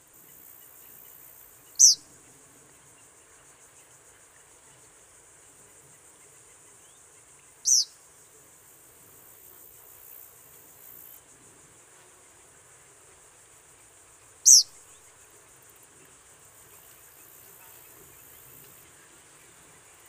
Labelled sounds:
Eastern Kingbird (Tyrannus tyrannus)
- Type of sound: call